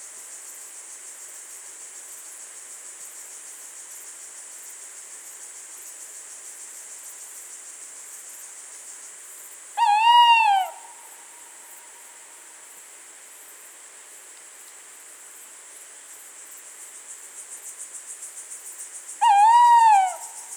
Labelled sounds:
Tawny Owl (Strix aluco)